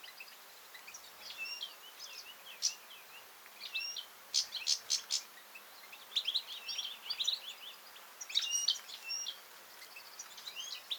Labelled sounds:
European Goldfinch (Carduelis carduelis)